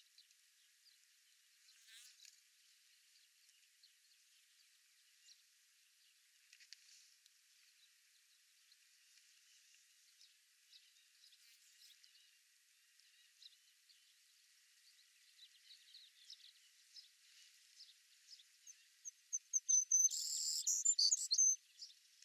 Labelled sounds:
Savannah Sparrow (Passerculus sandwichensis)
- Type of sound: song